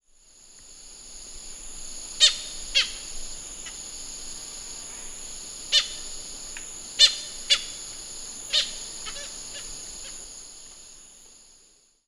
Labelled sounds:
Mindanao Hornbill (Penelopides affinis)
- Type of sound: song
- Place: PICOP, Philippines
- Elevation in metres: 150